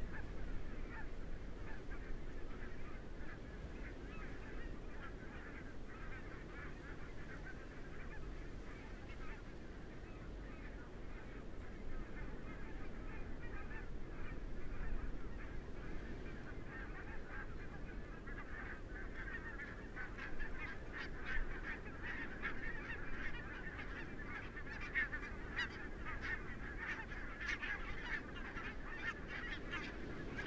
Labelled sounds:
Barnacle Goose (Branta leucopsis)